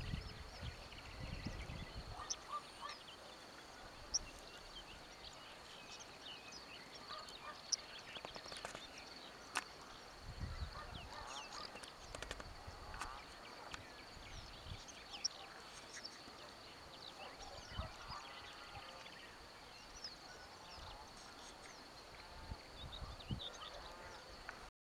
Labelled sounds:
Corn Bunting (Emberiza calandra)
- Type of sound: song